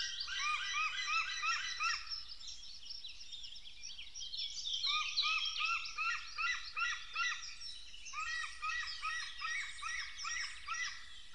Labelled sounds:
White-tailed Eagle (Haliaeetus albicilla)
- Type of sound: begging call